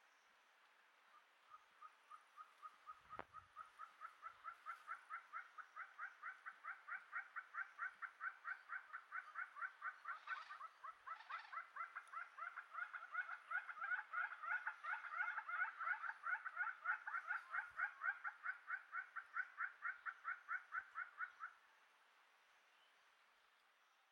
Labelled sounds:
Western Red-billed Hornbill (Tockus kempi)
- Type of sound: song